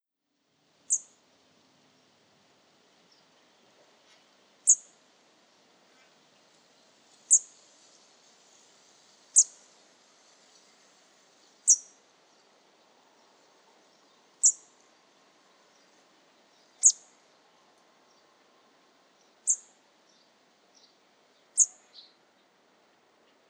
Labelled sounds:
Hawfinch (Coccothraustes coccothraustes)
- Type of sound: call
- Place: Umeå stad, Västerbottens län, Sweden
- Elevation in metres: 10
- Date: 2021-07-12 10:00